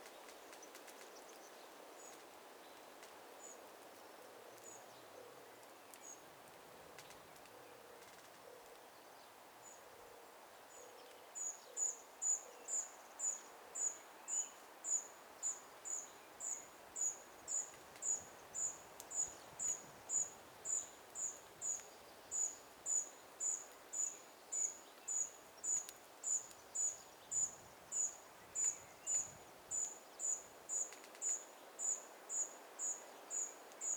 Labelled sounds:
Eurasian Wren (Troglodytes troglodytes)